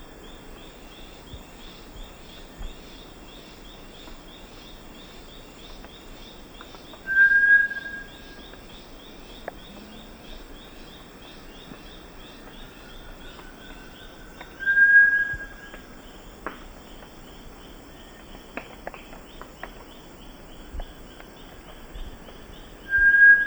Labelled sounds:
Bartlett's Tinamou (Crypturellus bartletti)
- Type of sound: song
- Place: Sucumbíos: 'La Selva Jungle Lodge', n bank Río Napo, Ecuador
- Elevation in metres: 220